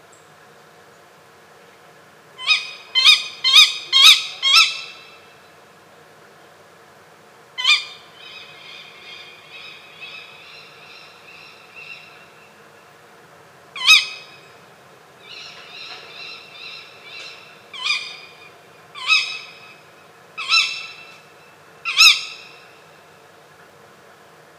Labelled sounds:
Tawny Owl (Strix aluco)